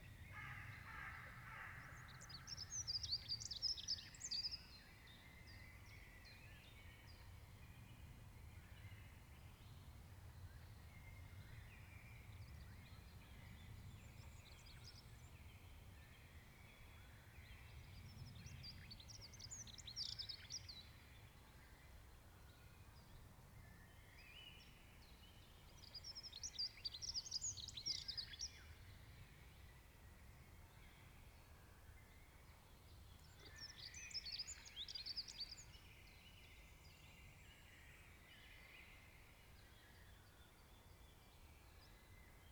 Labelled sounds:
Dunnock (Prunella modularis)
- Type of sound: song